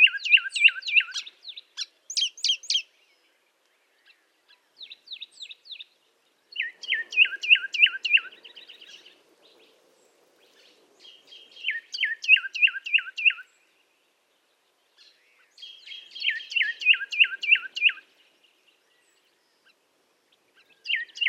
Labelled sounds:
Pyrrhuloxia (Cardinalis sinuatus)
- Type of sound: song